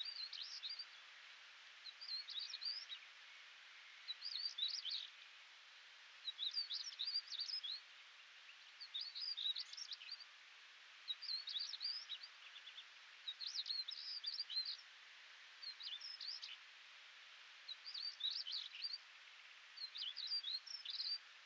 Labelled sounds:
European Stonechat (Saxicola rubicola)
- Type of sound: song